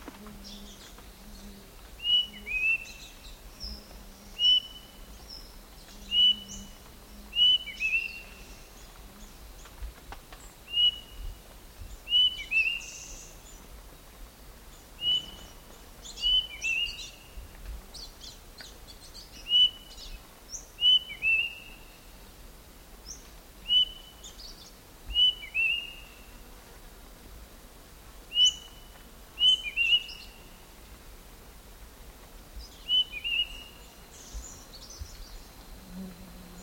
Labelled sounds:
Rusty-breasted Cuckoo (Cacomantis sepulcralis)
- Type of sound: song